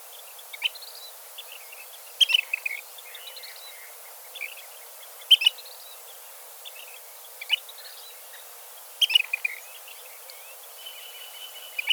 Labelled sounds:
Ash-throated Flycatcher (Myiarchus cinerascens)
- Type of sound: song